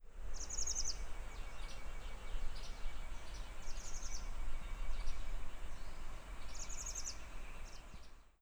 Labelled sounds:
Grey-chinned Minivet (Pericrocotus solaris)
- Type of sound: call
- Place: Gunung Brinchang, Cameron Highlands, Pahang, Malaysia
- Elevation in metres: 2000
- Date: 2022-12-23 12:00
- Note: Three calls given by bird, part of a small flock, that flew into an isolated tree in an agricultural area on edge of the forest